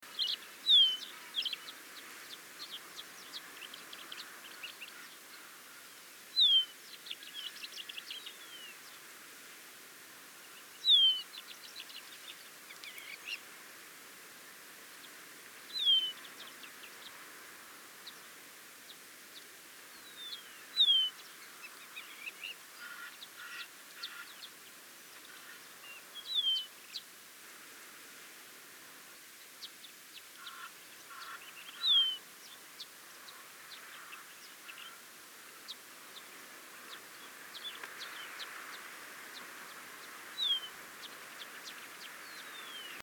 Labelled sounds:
Cape Longclaw (Macronyx capensis)
- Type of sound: call
- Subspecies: capensis
- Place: Wakkerstroom "Lark Loop", Pixley Ka Seme Local Municipality, Eastvaal District Council, Mpumalanga, South Africa
- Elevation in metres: 1900
- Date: 2019-11-02 06:44